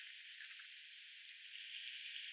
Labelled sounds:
Pine Bunting (Emberiza leucocephalos)
- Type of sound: song
- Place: Baikal Ringing Station, Tankhoy, Irkutsk, Russian Federation
- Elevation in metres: 440
- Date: 2018-06-04 05:59